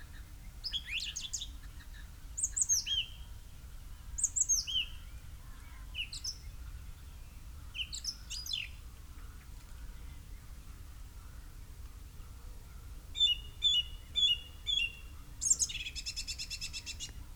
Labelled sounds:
Song Thrush (Turdus philomelos)
- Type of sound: song